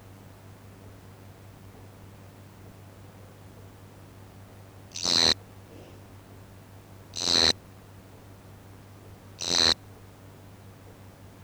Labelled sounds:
Cyprian Stripe-headed Cricket (Modicogryllus cyprius)
- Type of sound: calling song